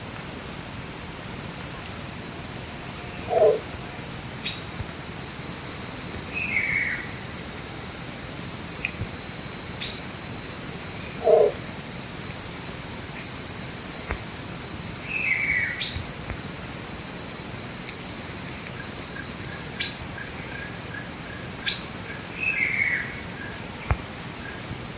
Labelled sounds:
Zigzag Heron (Zebrilus undulatus)
- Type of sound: song
- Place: Le Balisier, piste Coralie, Roura, French Guiana
- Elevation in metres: 20
- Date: 2017-07-02 14:40
- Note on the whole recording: filtered. After playback. Same bird as XC428737